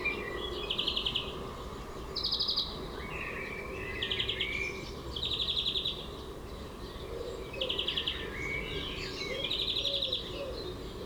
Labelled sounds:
European Greenfinch (Chloris chloris)
- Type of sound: song